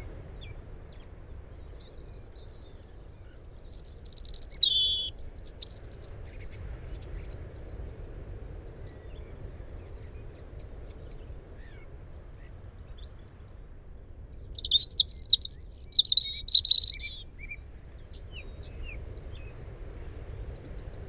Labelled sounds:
European Robin (Erithacus rubecula)
- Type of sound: song